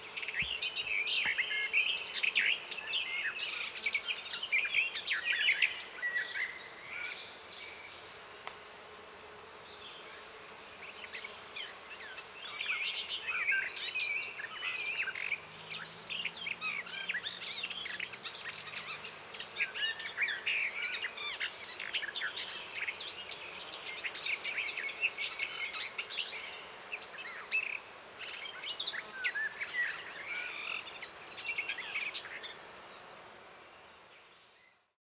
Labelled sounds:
Garden Warbler (Sylvia borin)
- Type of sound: song